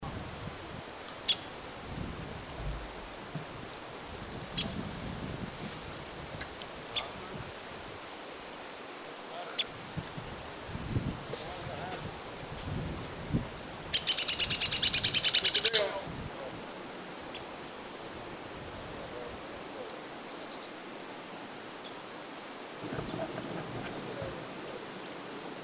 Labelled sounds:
Leiderspett (Picoides scalaris)
- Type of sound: call
- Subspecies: cactophilus
- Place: Cottonwood Canyon, Las Animas County, Colorado, United States
- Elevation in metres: 600
- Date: 2010-04-23
- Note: As you can hear in the recording this is the male, there was a female on a snag that flew with him